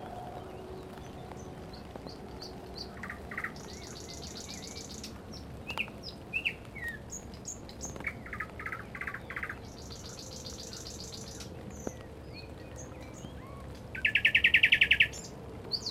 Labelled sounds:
Thrush Nightingale (Luscinia luscinia)
- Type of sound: song
- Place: Mykolaivs'kyi district, Lviv Oblast, Ukraine
- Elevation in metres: 240
- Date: 2023-06-08 20:30